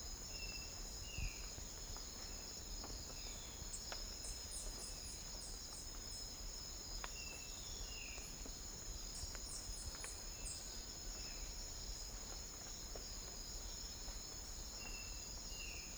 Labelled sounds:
Purple-chested Hummingbird (Polyerata rosenbergi)
- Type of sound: song